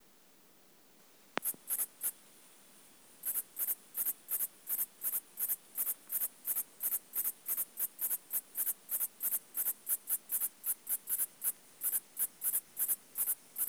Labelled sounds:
Liara magna
- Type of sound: calling song
- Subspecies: magna
- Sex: male
- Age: adult
- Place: Chiang Mai, 11 km NE Samoeng, Thailand
- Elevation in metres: 1100
- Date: 1991-10-11
- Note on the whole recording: Filename: 0499.wav; tape: UX-Pro90; tape no.: SO7/91:396-415